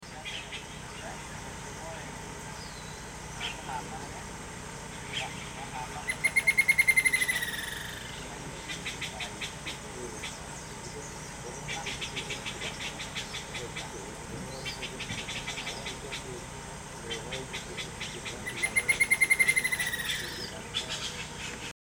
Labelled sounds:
Straight-billed Woodcreeper (Dendroplex picus)
- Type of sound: call
- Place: Cano Abujene - Delta Amacuro, Venezuela
- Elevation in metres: 20
- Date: 2013-01-08 06:30